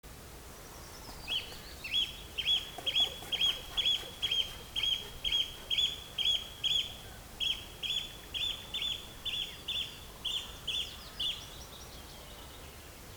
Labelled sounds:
Eurasian Oystercatcher (Haematopus ostralegus)
- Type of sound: alarm call
- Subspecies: longipes
- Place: Vorotynsky District, Nizhny Novgorod Oblast, Russian Federation
- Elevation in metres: 60
- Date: 2018-05-12 08:00